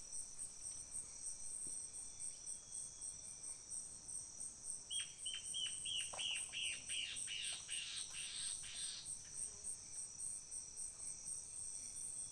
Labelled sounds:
Peruvian Warbling Antbird (Hypocnemis peruviana)
- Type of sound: song